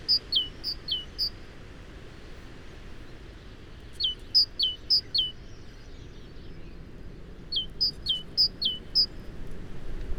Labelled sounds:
Great Tit (Parus major)
- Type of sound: song